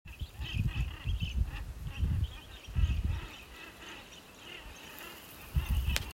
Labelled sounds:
Raja Shelduck (Radjah radjah)
- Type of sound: flight call
- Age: adult
- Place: Nifold Plains, Lakefield National Park, Queensland, Australia
- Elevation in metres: 10
- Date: 2022-09-27 09:30
- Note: Several birds taking flight